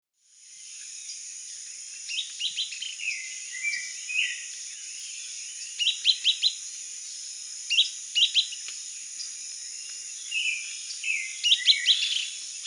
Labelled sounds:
Yellow Tyrannulet (Capsiempis flaveola)
- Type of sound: dawn song
- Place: Esquinas lodge, Piedras Blancas NP, Puntarenas, Costa Rica
- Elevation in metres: 100
- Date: 2010-03-22 05:45
- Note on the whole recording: (Background: Golden-naped Woodpecker, Bright-rumped Attila)